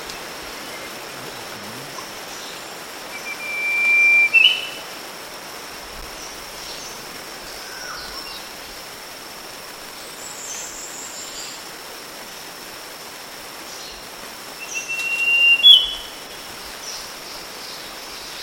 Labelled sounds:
Tanimbar Bush Warbler (Horornis carolinae)
- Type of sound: song